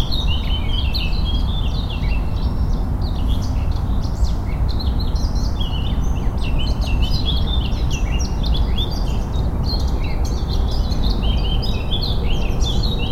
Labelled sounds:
Eurasian Blackcap (Sylvia atricapilla)